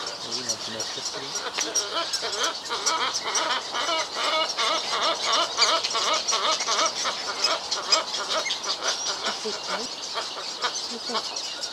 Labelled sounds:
Glossy Ibis (Plegadis falcinellus)
- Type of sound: begging call, call
- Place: doñana visitable, sevilla, andalucía, Spain
- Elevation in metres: 0
- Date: 2018-05-27 06:30